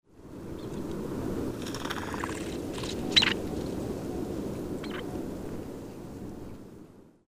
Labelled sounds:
Grey Partridge (Perdix perdix)
- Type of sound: call
- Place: Krywlany, Białystok, Podlaskie Voivodeship, Poland
- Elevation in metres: 150
- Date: 2014-12-03 10:30
- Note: habitat: unused amateur airfield weather conditions: small wind, -7 Celsius, 3-5cm snow cover